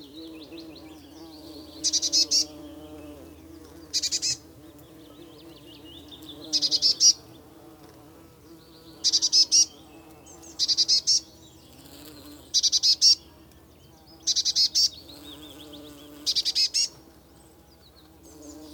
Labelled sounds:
Eurasian Blue Tit (Cyanistes caeruleus)
- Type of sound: song